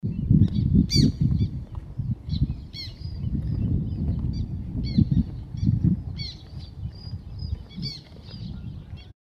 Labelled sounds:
Black Tern (Chlidonias niger)
- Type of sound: alarm call, call, flight call
- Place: Gmina Pszczyna (near Wisła Wielka), pszczyński, śląskie, Poland
- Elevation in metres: 240
- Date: 2017-07-18 08:30
- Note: Habitat: Shallow lake covered with reeds